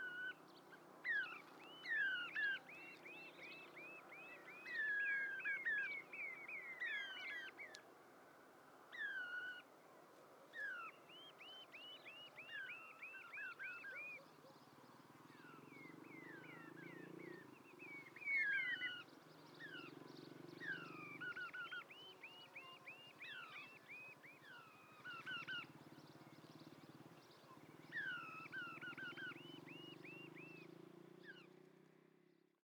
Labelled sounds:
Afghan Babbler (Argya huttoni)